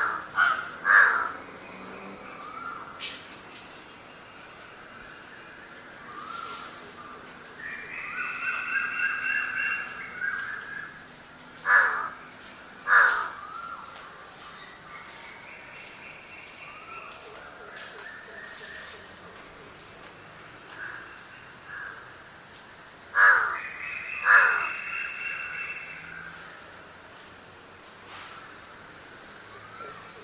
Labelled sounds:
Indian Jungle Crow (Corvus culminatus)
- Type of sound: call